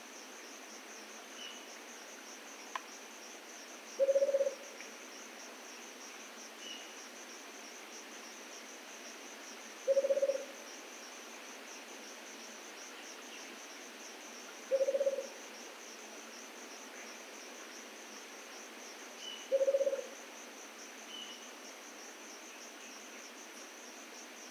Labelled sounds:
Rufous-capped Motmot (Baryphthengus ruficapillus)
- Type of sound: song